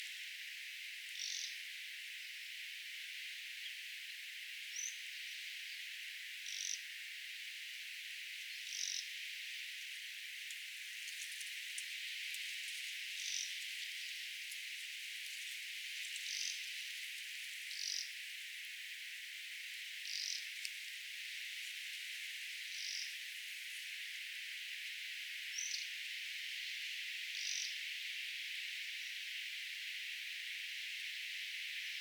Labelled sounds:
Taiga Flycatcher (Ficedula albicilla)
- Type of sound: call
- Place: Baikal Ringing Station, Tankhoy, Irkutsk, Russian Federation
- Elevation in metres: 440
- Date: 2018-05-29 16:15